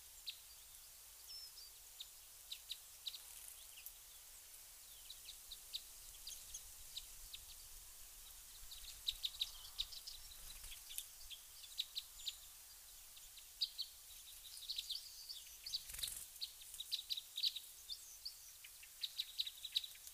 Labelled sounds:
Red Crossbill (Loxia curvirostra)